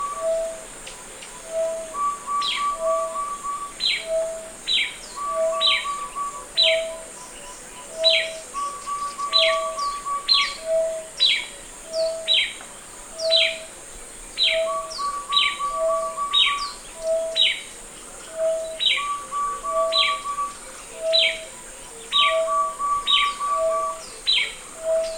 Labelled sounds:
Lowland Sooty Boubou (Laniarius leucorhynchus)
- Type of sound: song
- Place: Kakum Nationalpark, Ghana
- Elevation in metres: 190
- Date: 2018-02-04 09:00